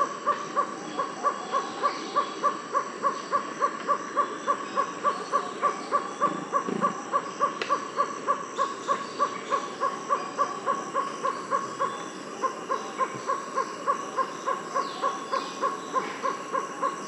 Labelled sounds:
Slaty-tailed Trogon (Trogon massena)
- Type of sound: song